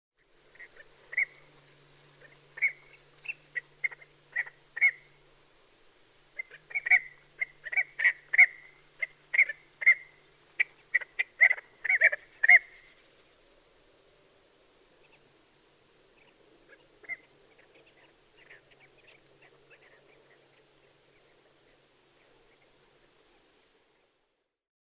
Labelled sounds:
Chestnut-bellied Sandgrouse (Pterocles exustus)
- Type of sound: flight call
- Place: As Salutiyat, Al Wusta Governorate, Oman
- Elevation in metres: 50
- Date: 2023-01-22 09:00